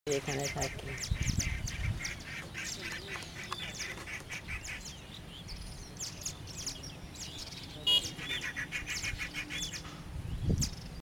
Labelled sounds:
Grey-throated Martin (Riparia chinensis)
- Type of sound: alarm call, call, flight call
- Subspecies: chinensis
- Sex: female, male
- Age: adult, juvenile
- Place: Barshul Birding Hotspot, Bardhaman, West Bengal, India
- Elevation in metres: 30
- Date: 2021-10-03 07:20
- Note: Nesting on the sand banks of River Damodar